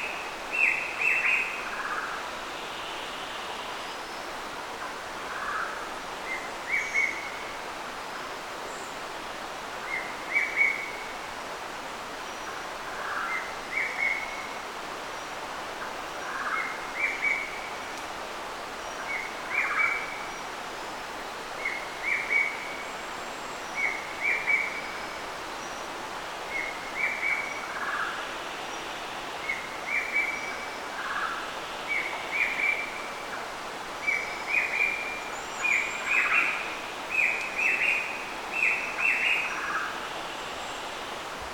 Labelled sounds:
Dark Hawk-Cuckoo (Hierococcyx bocki)
- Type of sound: song